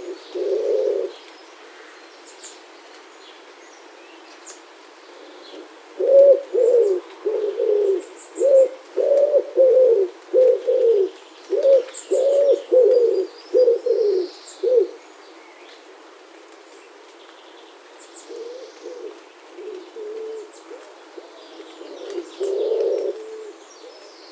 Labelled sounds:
Common Wood Pigeon (Columba palumbus)
- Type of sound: song